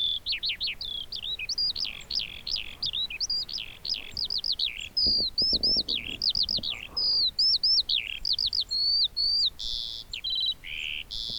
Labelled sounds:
Eurasian Skylark (Alauda arvensis)
- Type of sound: song